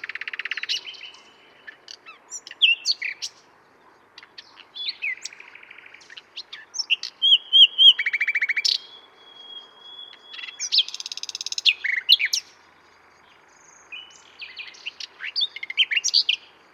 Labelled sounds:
Common Nightingale (Luscinia megarhynchos)
- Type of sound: song